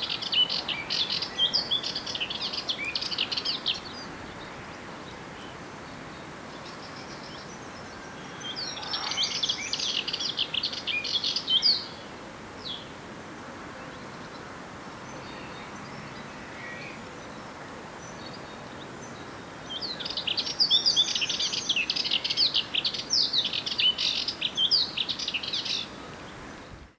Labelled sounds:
Sardinian Warbler (Curruca melanocephala)
- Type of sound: song